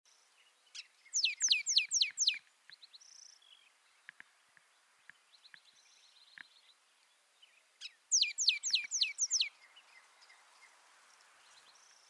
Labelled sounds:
Canyon Towhee (Melozone fusca)
- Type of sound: song
- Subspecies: mesoleuca
- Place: Portal, Arizona, United States
- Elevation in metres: 1400
- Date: 2011-06-27 05:03
- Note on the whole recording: Individual No 3, 1st cut; song at dawn